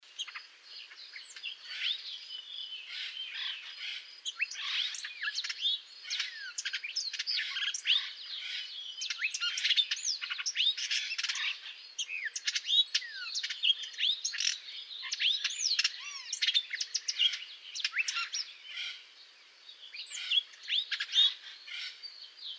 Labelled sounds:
Hooded Oriole (Icterus cucullatus)
- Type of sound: call, dawn song
- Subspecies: nelsoni
- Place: Portal, Arizona, United States
- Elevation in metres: 1400
- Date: 2014-07-23 04:59